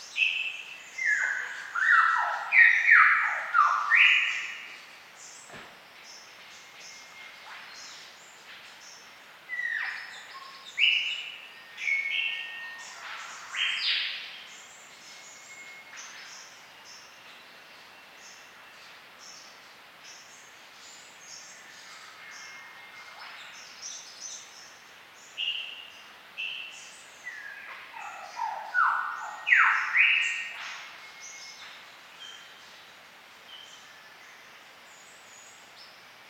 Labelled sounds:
Albert's Lyrebird (Menura alberti)
- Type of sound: song